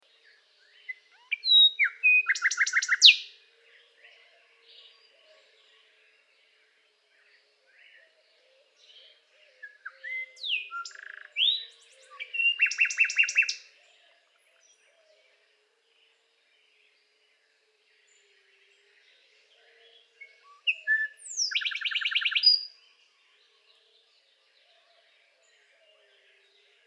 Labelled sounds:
Sinaloa Wren (Thryophilus sinaloa)
- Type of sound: song
- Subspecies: cinereus
- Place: Arroyo La Aduana, Álamos, Sonora, Mexico
- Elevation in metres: 500
- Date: 2019-07-23 06:13
- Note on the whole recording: interval shortened by 10 seconds at 1:37 to remove partial annotation